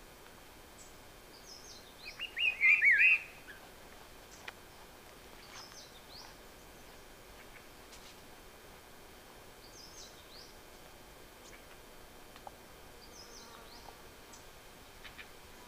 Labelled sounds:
Brown-capped Laughingthrush (Trochalopteron austeni)
- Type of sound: song